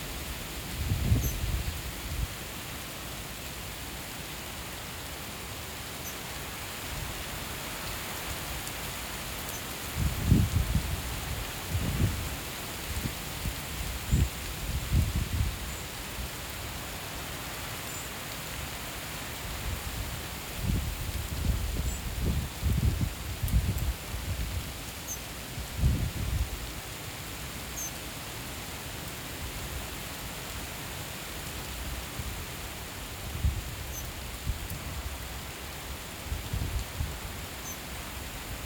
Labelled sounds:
Pallas's Rosefinch (Carpodacus roseus)
- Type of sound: call
- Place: Liaohe Park, Siping, Jilin, China
- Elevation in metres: 110
- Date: 2023-10-29 10:00